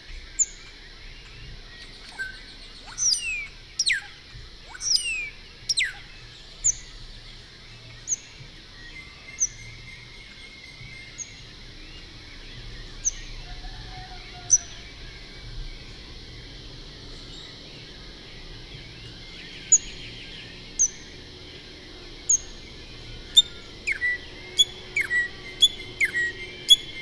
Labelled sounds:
Melodious Blackbird (Dives dives)